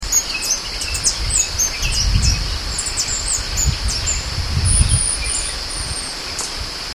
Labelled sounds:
Scarlet-collared Flowerpecker (Dicaeum retrocinctum)
- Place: Sablayan Penal Colony, Mindoro, Philippines
- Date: 2009-05-10 12:00
- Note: othere sp including Pygmy and Bicoloured also present but pair of Scarlet-collared singing